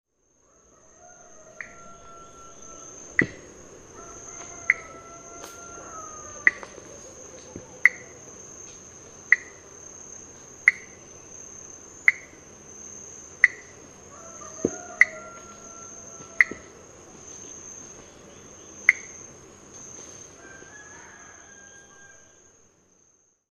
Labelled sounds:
Orange Fruit Dove (Ptilinopus victor)
- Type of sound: song
- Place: Bobby's Farm, Nabogiono, Waiyevo, Taveuni, Fiji
- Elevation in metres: 10
- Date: 2012-06-19 16:47
- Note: Incomplete call series. Recording equipment: Telinga Pro 7 stereo dat mic, sound devices 702